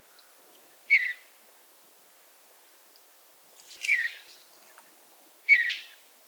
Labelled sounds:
Mountain Bluebird (Sialia currucoides)
- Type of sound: call
- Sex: male
- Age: adult
- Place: Union Valley Road, Chelan County, Washington, United States
- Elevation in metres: 950
- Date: 2020-03-22 10:30
- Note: Bird perched in tree in open grass habitat with mixed fir/deciduous trees interspersed